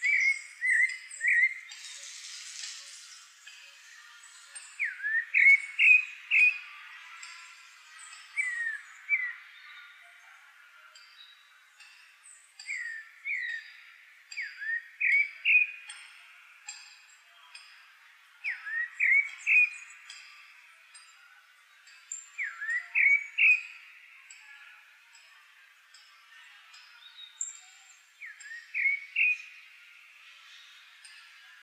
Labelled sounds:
Pale-breasted Thrush (Turdus leucomelas)